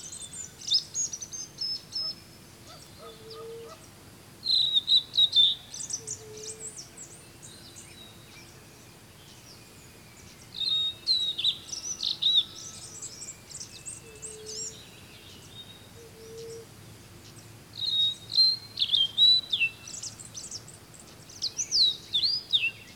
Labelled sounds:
Andean Slaty Thrush (Turdus nigriceps)